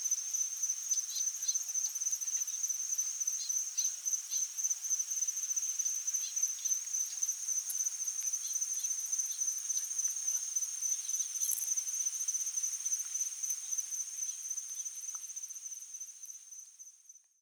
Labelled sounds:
Ashy Woodswallow (Artamus fuscus)
- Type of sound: flight call